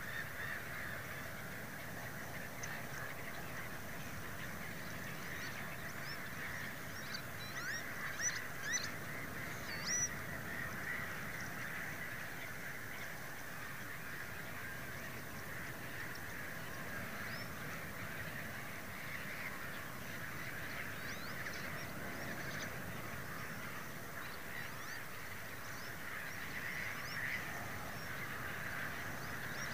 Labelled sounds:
Northern Lapwing (Vanellus vanellus)